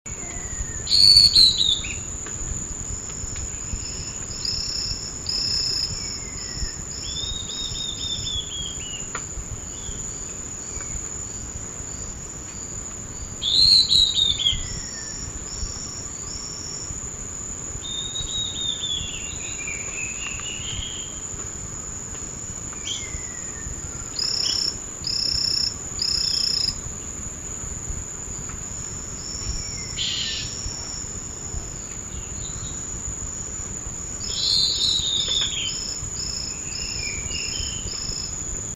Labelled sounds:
Pacific Flatbill (Rhynchocyclus pacificus)
- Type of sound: song
- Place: Esmeraldas: 18.5 road km NNW Alto Tambo, Ecuador
- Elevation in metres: 450
- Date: 1992-02-17
- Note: Looked like the two birds netted same day 2 m from where it was singing (tissue ZMUC126143 and 126138, the latter also skeleton in Salango Museum). Tape ref. XLVB 487-499